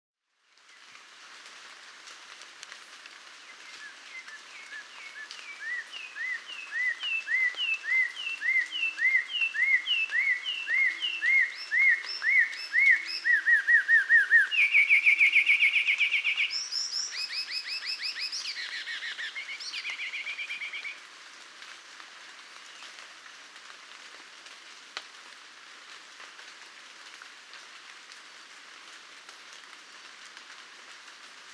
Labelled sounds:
Carmiol's Tanager (Chlorothraupis carmioli)
- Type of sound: song
- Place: Cerro Azul area, Panama
- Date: 2015-02-23 7:00